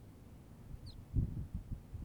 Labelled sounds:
Snow Bunting (Plectrophenax nivalis)
- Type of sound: call
- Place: Arrondissement de Morlaix (near Plounévez-Lochrist), Finistere, Brittany, France
- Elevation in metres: 0
- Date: 2021-12-11 16:00
- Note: 4 birds on the ground